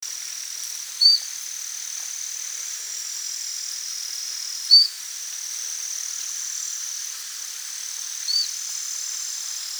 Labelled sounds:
Common Chiffchaff (Phylloscopus collybita)
- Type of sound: call
- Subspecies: tristis
- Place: Muntasar oasis, Oman
- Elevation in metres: 130
- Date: 2018-02-01 13:00